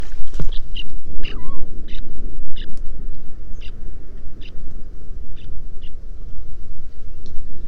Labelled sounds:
Pectoral Sandpiper (Calidris melanotos)
- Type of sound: call
- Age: juvenile
- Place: Tacumshin Lake (East End), County Wexford, Ireland
- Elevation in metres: 0
- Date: 2022-09-10 12:00